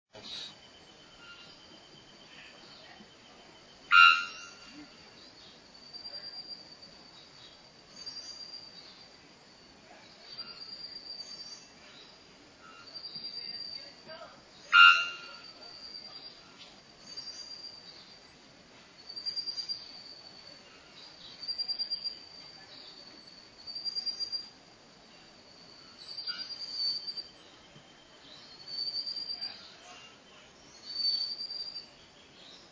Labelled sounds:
Three-wattled Bellbird (Procnias tricarunculatus)
- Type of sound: song
- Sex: male
- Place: Monteverde Cloudforest Reserve, Puntarenas, Costa Rica
- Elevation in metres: 1600
- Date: 1987-06-19 16:00
- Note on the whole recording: Four songs of a perched male. Other distant bellbirds can be heard in the background